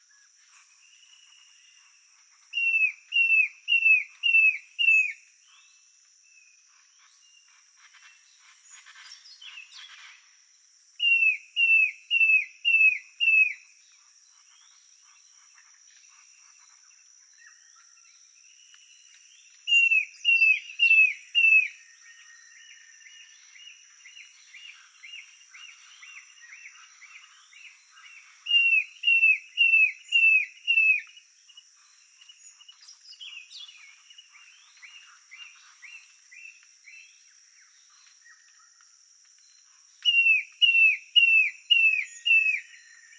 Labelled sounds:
Blue-lored Antbird (Percnostola immaculata)
- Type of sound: song
- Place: San Francisco, Antioquia (Reserva Río Claro), Colombia
- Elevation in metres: 320
- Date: 2017-01-01 15:30